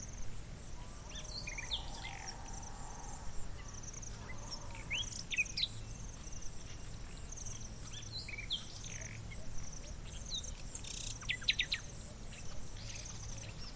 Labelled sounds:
Common Nightingale (Luscinia megarhynchos)
- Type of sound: song